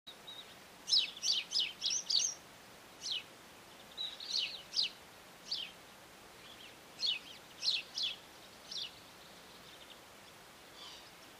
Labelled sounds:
Spanish Sparrow (Passer hispaniolensis)
- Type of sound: song
- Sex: male
- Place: brazo del este, sevilla, andalucía, Spain
- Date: 2015-10-14
- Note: El ecosistema consiste en un conjunto de tablas de cultivo de arroz junto con su complejo sistema de canales de irrigación. Éstos están provistos de un buen manto de vegetación riparia pero la desecación cada vez más frecuente del lugar así como el sobrepastoreo están haciendo que el eneal sea sustituído por tarajal. Además quedan algunas zonas áridas y algunos restos de mantos de almajo